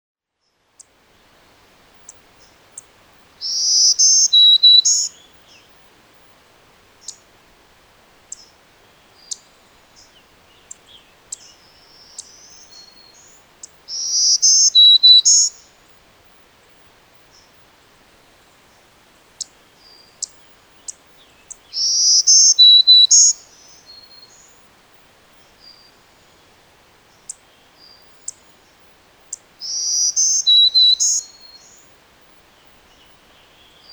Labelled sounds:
Black-throated Green Warbler (Setophaga virens)
- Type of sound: song
- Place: Fayette Co., West Virginia, United States
- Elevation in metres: 871
- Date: 2010-05-06 7:30